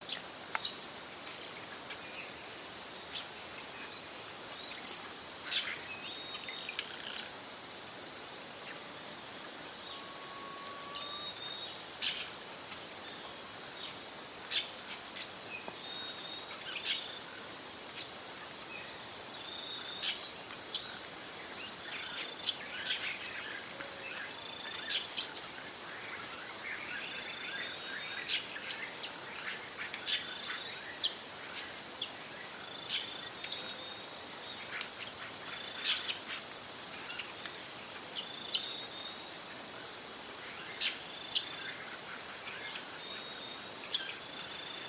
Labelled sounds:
Screaming Cowbird (Molothrus rufoaxillaris)
- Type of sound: call
- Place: Iguatama, Minas Gerais, Brazil
- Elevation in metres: 700
- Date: 2013-05-03 10:30